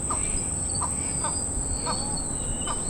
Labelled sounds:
Javan Pond Heron (Ardeola speciosa)
- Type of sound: call
- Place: Taman Wisata Alam Mangrove Angke Kapuk, Indonesia
- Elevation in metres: 0
- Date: 2019-06-23 09:30
- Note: Pointed at a sound coming from behind bushes/reeds Sounds similar to that of recording XC94169 Especially the croaking noises at the start of the recording Javan Pond Heron was very abundant in the park HPF -6dB